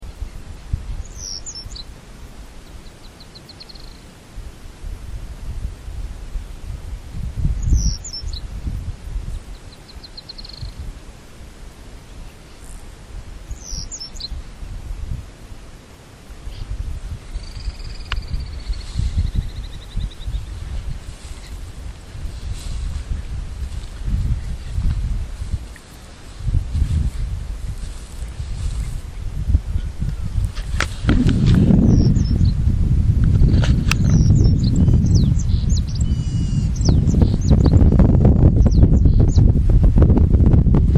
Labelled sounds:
Hellmayr's Pipit (Anthus hellmayri)
- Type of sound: song
- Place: Banhado do Maçarico region, Rio Grande, Rio Grande do Sul, Brazil
- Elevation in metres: 9
- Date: 2011-10-06 10:00